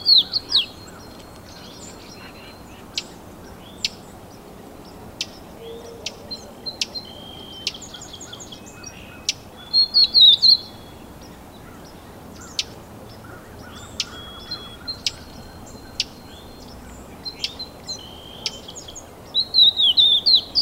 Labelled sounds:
Red Fox Sparrow (Passerella iliaca)